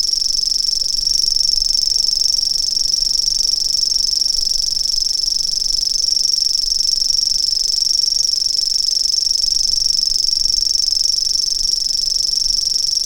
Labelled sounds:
Common Grasshopper Warbler (Locustella naevia)
- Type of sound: song